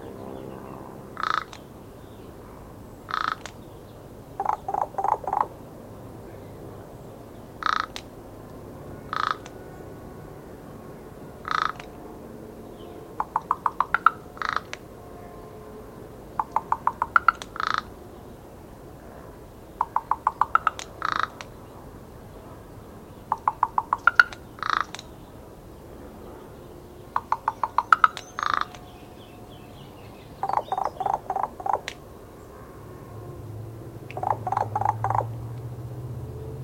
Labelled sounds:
Northern Raven (Corvus corax)
- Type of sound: call